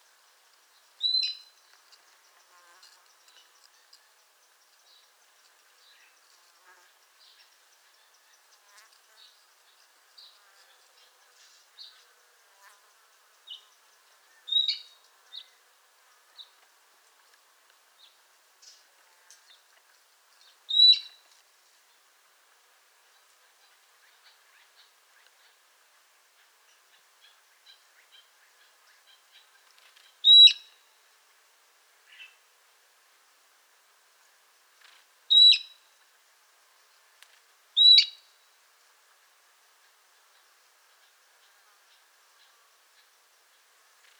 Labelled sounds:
Northern Beardless Tyrannulet (Camptostoma imberbe)
- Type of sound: call